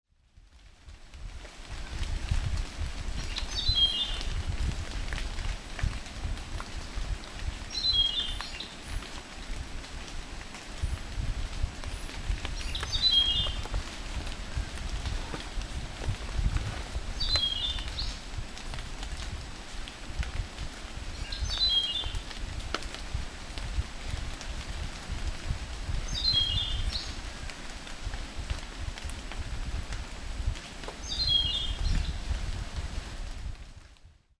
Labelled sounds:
Black-headed Nightingale-Thrush (Catharus mexicanus)
- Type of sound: song
- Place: Montaña La Estrechura o Crudeza, Guata, Olancho, Honduras
- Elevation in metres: 1400
- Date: 2013-05-04 07:00